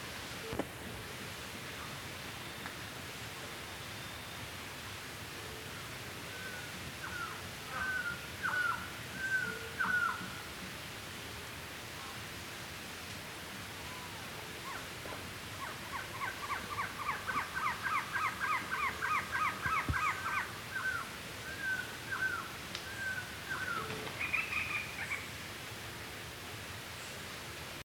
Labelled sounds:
White-tipped Quetzal (Pharomachrus fulgidus)